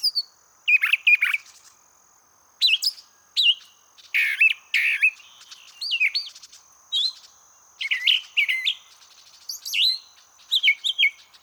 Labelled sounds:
Brown Thrasher (Toxostoma rufum)
- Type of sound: song